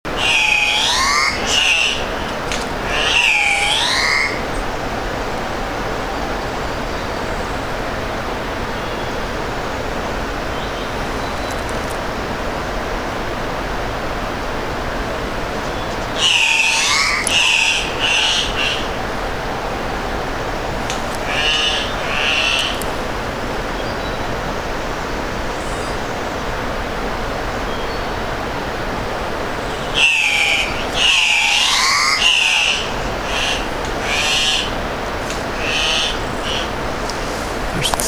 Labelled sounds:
Andean Cock-of-the-rock (Rupicola peruvianus)
- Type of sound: song
- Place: Paz Reserve, Northwest, Ecuador
- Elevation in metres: 1800
- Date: 2006-12-31 6:05